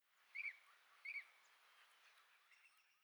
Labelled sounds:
Blue-cheeked Bee-eater (Merops persicus)
- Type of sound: flight call
- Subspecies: chrysocercus
- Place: Langue de Barbarie NP, Saint-Louis, Senegal
- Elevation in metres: 0
- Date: 2015-06-21 07:45